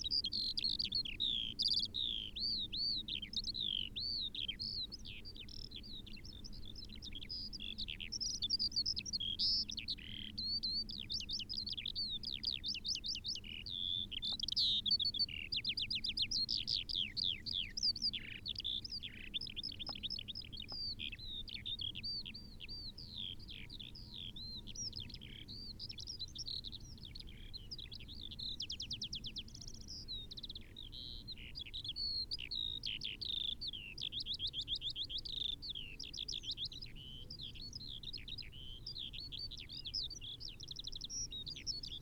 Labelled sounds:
Eurasian Skylark (Alauda arvensis)
- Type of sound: song